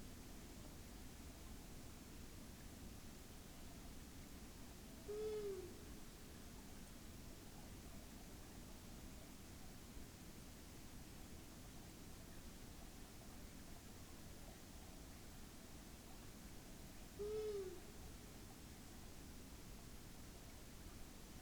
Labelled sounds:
Long-eared Owl (Asio otus)